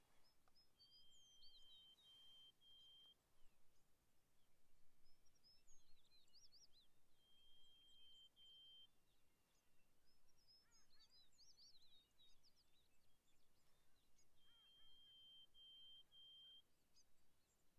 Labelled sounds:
Harris's Sparrow (Zonotrichia querula)
- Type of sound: song
- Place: Fort Smith, Unorganized, Fort Smith Region, Northwest Territories, Canada
- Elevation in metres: 440
- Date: 2019-06-15 04:30